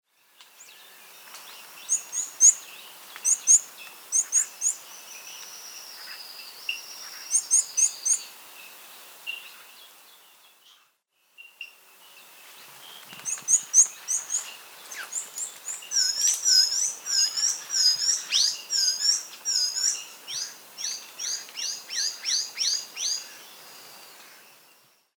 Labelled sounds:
Hooded Mountain Tanager (Buthraupis montana)
- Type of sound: call, song, calls
- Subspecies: cucullata
- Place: Esmeraldas: Cayapachupa, Cordillera de Toisán, Cotacachi-Cayapas Ecological Reserve, Ecuador
- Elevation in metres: 3100